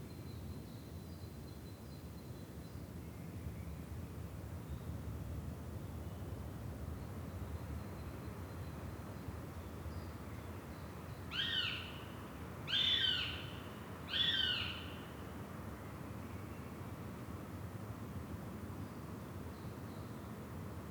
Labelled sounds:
Northern Goshawk (Accipiter gentilis)